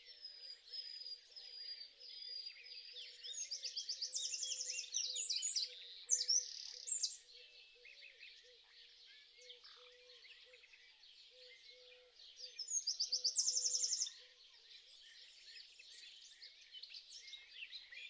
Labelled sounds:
Common Blackbird (Turdus merula)